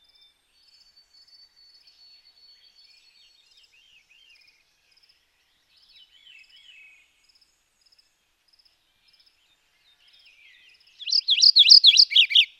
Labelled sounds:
Mourning Warbler (Geothlypis philadelphia)
- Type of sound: song